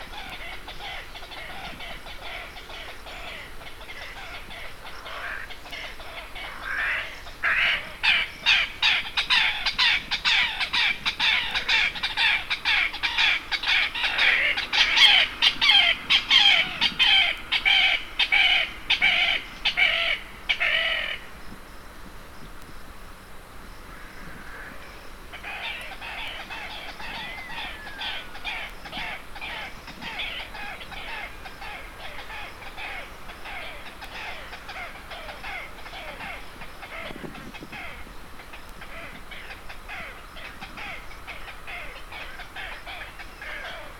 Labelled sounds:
Plain-flanked Rail (Rallus wetmorei)
- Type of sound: duet
- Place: Morrocoy NP, Falcon, Venezuela
- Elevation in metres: 0
- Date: 2000-08-08 06:00
- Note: ID certainty 100%. (Archiv. tape 116 side A track 3 seq. A)